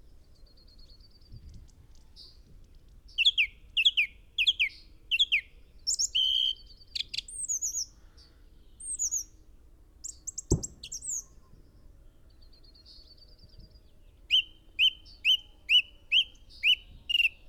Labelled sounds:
Song Thrush (Turdus philomelos)
- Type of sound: song